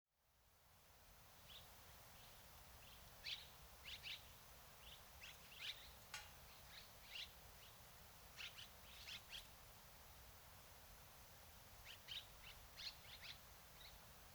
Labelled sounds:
Red-rumped Swallow (Cecropis daurica)
- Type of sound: flight call
- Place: Valle del Guadiato (near Obejo), Córdoba, Andalucía, Spain
- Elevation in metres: 400
- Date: 2021-08-30